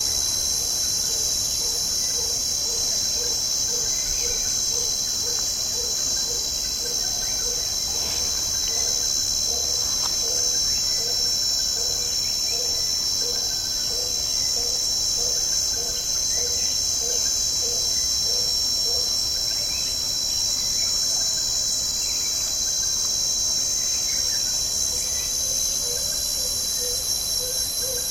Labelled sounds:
Narina Trogon (Apaloderma narina)
- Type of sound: song
- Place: Thaba Chweu Local Municipality (near Matibidi), Ehlanzeni, Mpumalanga, South Africa
- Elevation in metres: 600
- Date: 2020-12-15 10:30
- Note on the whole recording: An exciting interaction between three male Trogons vocalising while flitting around a single female in the forest canopy. At certain times one of the males would give a soft 'whoo' call with the mouth wide open. This lasted for over 15 minutes with 7.5 minutes of recording edited to remove camera clicks and some of the footfalls. Cicadas call loudly in competition throughout the recording